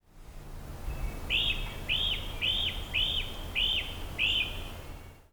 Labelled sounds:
Great Crested Flycatcher (Myiarchus crinitus)
- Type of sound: call
- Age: adult
- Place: Weld, Franklin County, Maine, United States
- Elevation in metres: 240
- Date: 2017-06-09 7:46